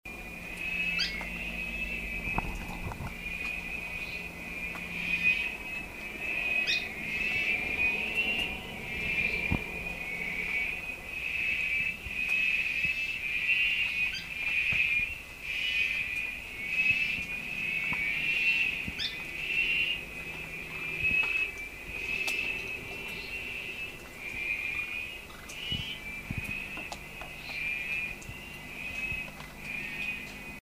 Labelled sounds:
Mountain Owlet-nightjar (Aegotheles albertisi)
- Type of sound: call
- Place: Kumul Lodge, Enga province, Papua New Guinea
- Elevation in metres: 2800
- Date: 2009-08-28 03:00